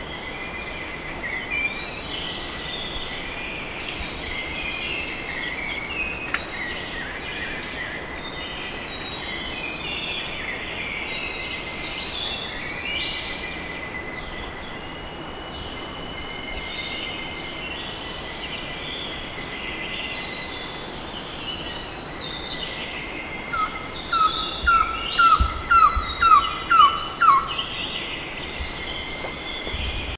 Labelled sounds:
Red-headed Trogon (Harpactes erythrocephalus)
- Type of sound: song